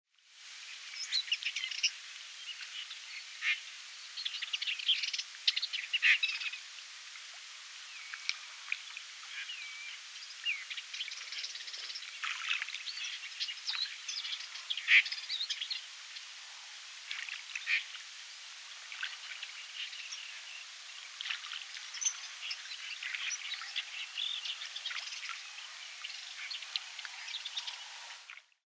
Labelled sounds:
Menetries's Warbler (Curruca mystacea)
- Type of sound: song
- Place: Barr al Hikman, Oman
- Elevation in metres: 0
- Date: 2012-12-07 07:00